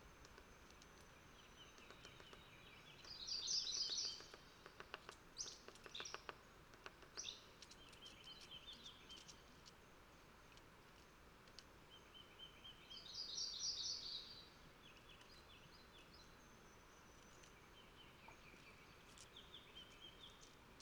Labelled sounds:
Red-breasted Sapsucker (Sphyrapicus ruber)
- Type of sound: call